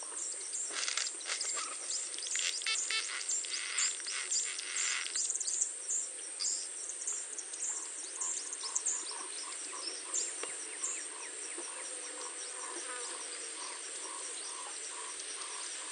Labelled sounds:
White-winged Widowbird (Euplectes albonotatus)
- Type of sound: song